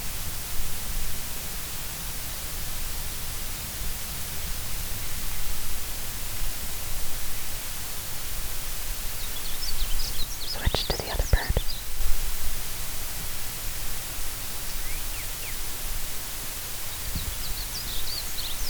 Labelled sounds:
Northern Cardinal (Cardinalis cardinalis)
- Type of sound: song